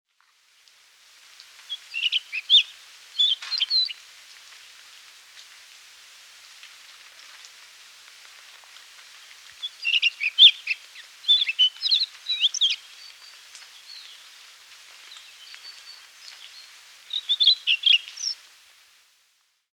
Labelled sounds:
Güldenstädt's Redstart (Phoenicurus erythrogastrus)
- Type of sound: song
- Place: Bolshoi Almatinskiy, Kazakhstan
- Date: 2004-05-21